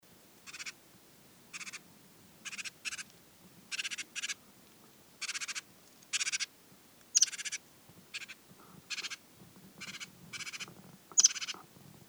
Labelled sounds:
Juniper Titmouse (Baeolophus ridgwayi)
- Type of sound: call
- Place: California near Mono Lake, Mono County, California, United States
- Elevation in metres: 2100
- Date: 2016-11-22 13:00
- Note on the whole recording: Pair present